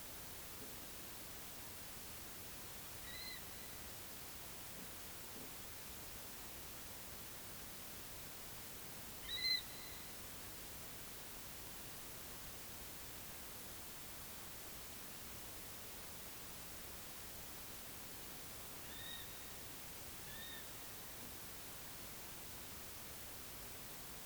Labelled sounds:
Little Grebe (Tachybaptus ruficollis)
- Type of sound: nocturnal flight call
- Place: Lough Dooley, Cavan, County Cavan, Ireland
- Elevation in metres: 50
- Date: 2023-03-04 05:00
- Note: AudioMoth